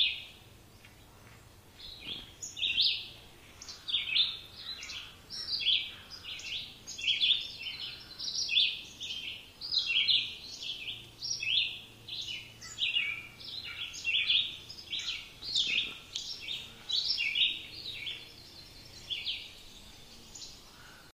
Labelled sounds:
Red-eyed Vireo (Vireo olivaceus)
- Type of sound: song